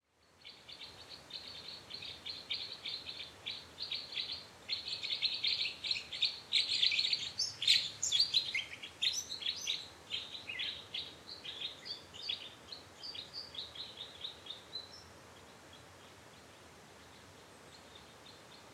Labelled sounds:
Red Crossbill (Loxia curvirostra)
- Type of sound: flight call
- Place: Norum, Robertsfors Ö, Robertsfors Municipality, Västerbottens län, Sweden
- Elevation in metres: 0
- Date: 2023-10-17 14:30
- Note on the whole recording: SNR 48dB (ISO/ITU). Call type N4/C